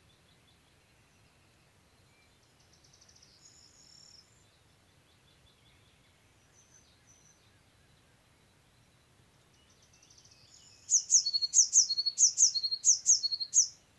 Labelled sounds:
Eurasian Blue Tit (Cyanistes caeruleus)
- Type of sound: call